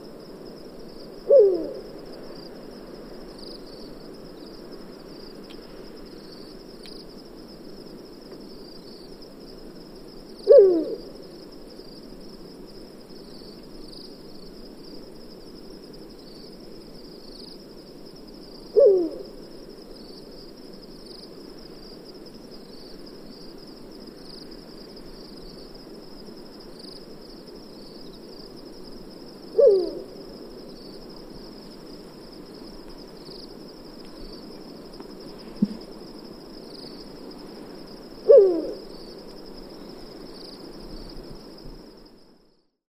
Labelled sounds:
Pharaoh Eagle-Owl (Bubo ascalaphus)